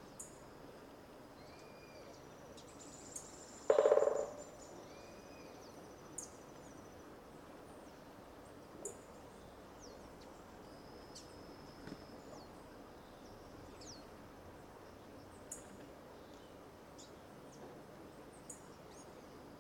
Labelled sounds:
Guayaquil Woodpecker (Campephilus gayaquilensis)
- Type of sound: drumming